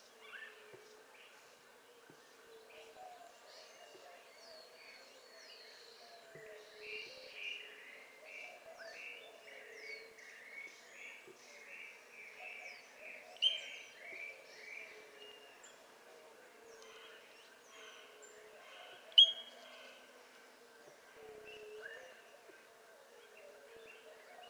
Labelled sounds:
Streak-backed Oriole (Icterus pustulatus)
- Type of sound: call